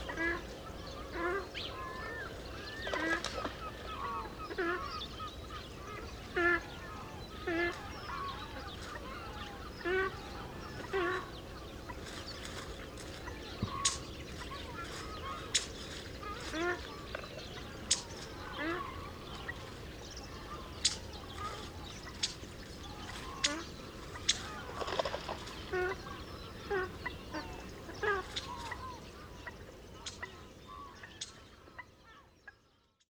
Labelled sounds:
Western Swamphen (Porphyrio porphyrio)
- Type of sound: call